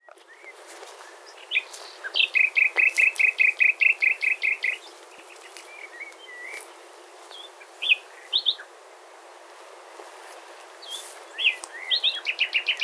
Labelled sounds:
Common Nightingale (Luscinia megarhynchos)
- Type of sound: song
- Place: Rochford District (near Great Wakering), Essex, England, United Kingdom
- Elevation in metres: 0
- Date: 2015-05-09 10:30